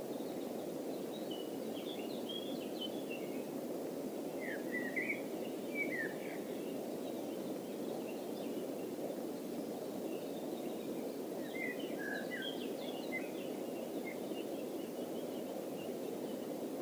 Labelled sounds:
Common Blackbird (Turdus merula)
- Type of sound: song